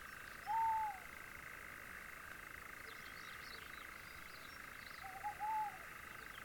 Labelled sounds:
Tawny Owl (Strix aluco)
- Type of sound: song
- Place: Massa d'Albe, Province of L'Aquila, Abruzzo, Italy
- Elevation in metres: 1100
- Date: 2023-06-02 04:30